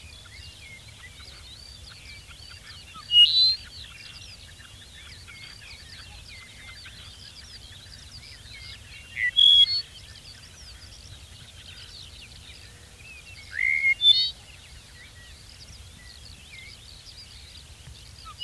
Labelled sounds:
Dupont's Lark (Chersophilus duponti)
- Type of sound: song